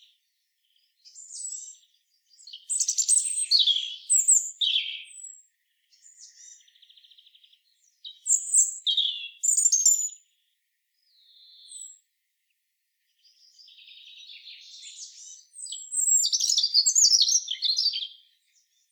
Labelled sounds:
European Robin (Erithacus rubecula)
- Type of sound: song